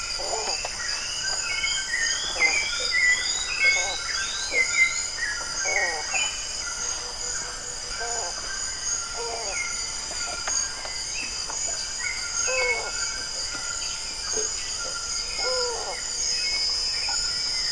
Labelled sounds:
Zigzag Heron (Zebrilus undulatus)
- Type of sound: call
- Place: Alta Floresta area, Mato Grosso, Brazil
- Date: 2005-07-21 17:30
- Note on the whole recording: ID certainty 100%. (Archiv. tape 372 side B track 26 seq. A)